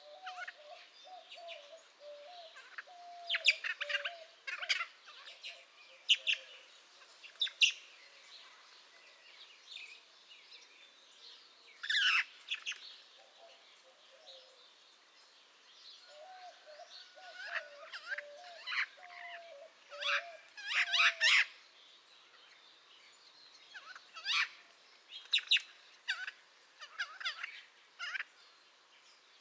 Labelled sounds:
White-fronted Amazon (Amazona albifrons)
- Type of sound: call